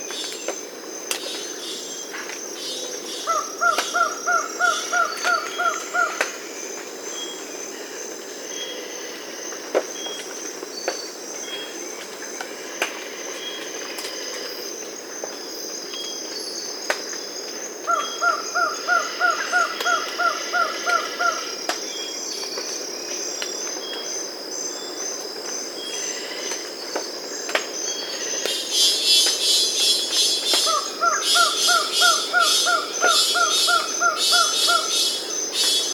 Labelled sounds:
White-shouldered Antshrike (Thamnophilus aethiops)
- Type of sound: song